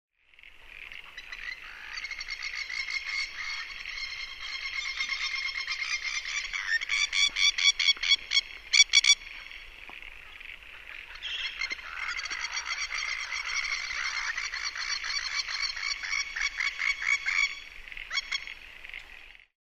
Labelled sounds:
Masked Lapwing (Vanellus miles)
- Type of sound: call
- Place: Waterworks Reserve, Hobart, Tasmania, Australia
- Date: 2023-11-01 17:00